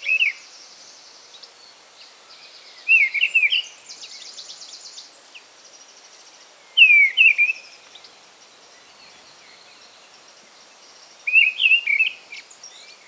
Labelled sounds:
Mistle Thrush (Turdus viscivorus)
- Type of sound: song